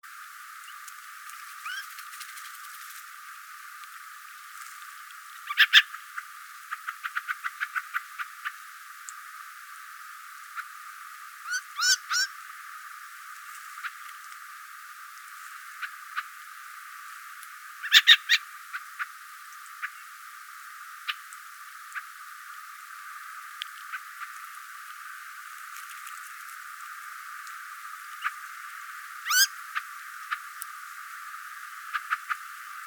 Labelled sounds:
Fieldfare (Turdus pilaris)
- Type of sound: call
- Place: Cheboksary, gorod Cheboksary, Республика Чувашская - Чувашия, Russian Federation
- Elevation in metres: 190
- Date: 2014-12-11 10:00